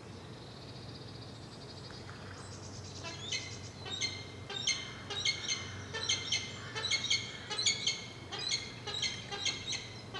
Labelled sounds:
Peregrine Falcon (Falco peregrinus)
- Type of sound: call